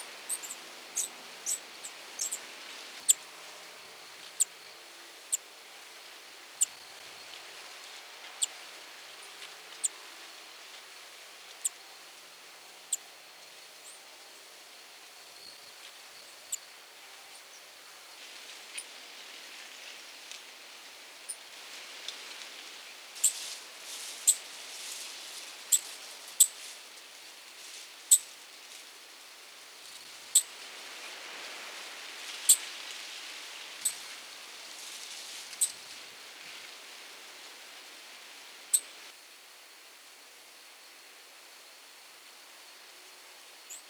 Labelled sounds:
Pale-naped Brushfinch (Atlapetes pallidinucha)